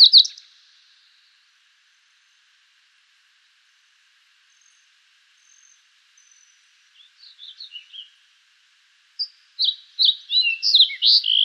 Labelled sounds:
Slate-colored Fox Sparrow (Passerella schistacea)